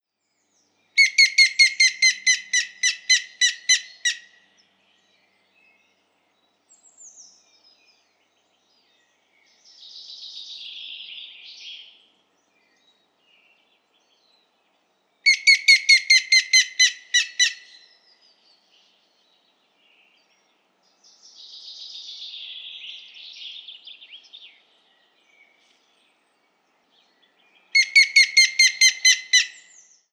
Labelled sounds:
Grey-headed Woodpecker (Picus canus)
- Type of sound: call
- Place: Baggböle, Umeå, Västerbottens län, Sweden
- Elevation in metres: 10
- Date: 2022-04-04 07:00